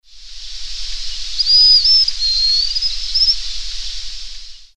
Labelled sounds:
White-naped Xenopsaris (Xenopsaris albinucha)
- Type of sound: song
- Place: Isla Irupe, San Javier, Santa Fe, Argentina
- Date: 2006-12-16